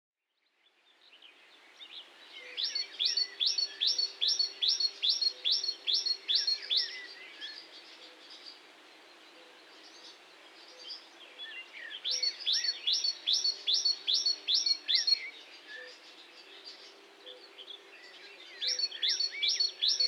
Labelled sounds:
Great Tit (Parus major)
- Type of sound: song
- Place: Sala Municipality, Västmanland County, Sweden
- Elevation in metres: 60
- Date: 2022-06-06 05:00